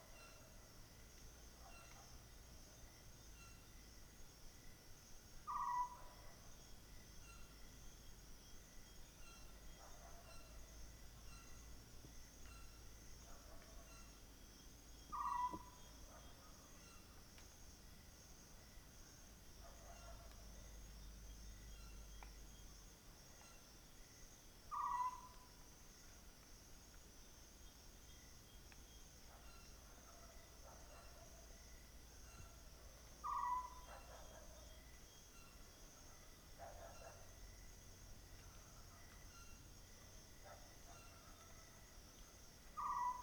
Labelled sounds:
African Scops Owl (Otus senegalensis)
- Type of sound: song